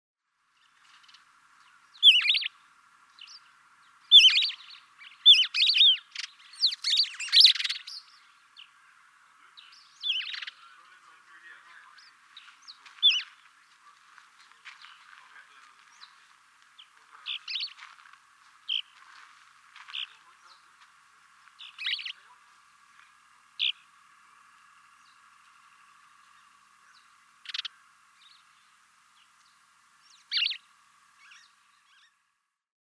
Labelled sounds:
Cape Sparrow (Passer melanurus)
- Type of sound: call
- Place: Sani Pass road, Lesotho
- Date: 2014-10-28 15:00